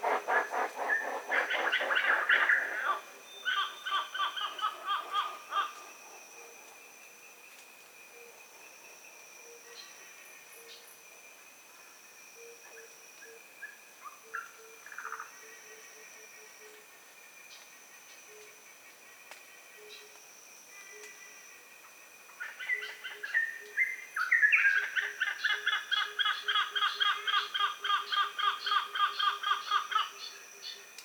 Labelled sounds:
Yellow-casqued Hornbill (Ceratogymna elata)